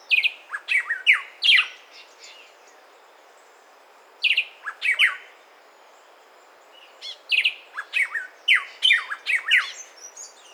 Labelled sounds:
Rosy Thrush-tanager (Rhodinocichla rosea)
- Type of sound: song
- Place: Manaure, Cesar, Colombia
- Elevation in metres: 1100
- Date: 2018-12-09 06:30